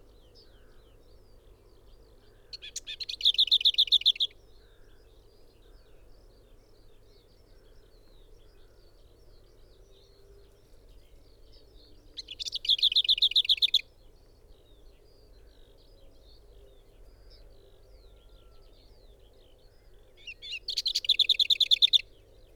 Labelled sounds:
Lesser Whitethroat (Curruca curruca)
- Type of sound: song